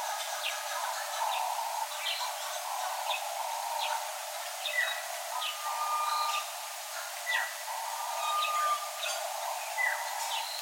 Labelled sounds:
Grey-headed Bushshrike (Malaconotus blanchoti)
- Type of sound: call